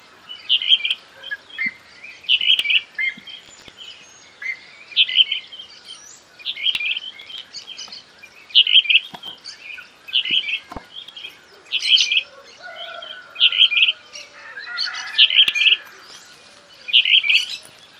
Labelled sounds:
Yellow-bellied Elaenia (Elaenia flavogaster)
- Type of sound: song
- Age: adult
- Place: Piscicultura - Goiânia, Goiânia, Goiás, Brazil
- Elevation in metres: 700
- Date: 2021-09-14 6:07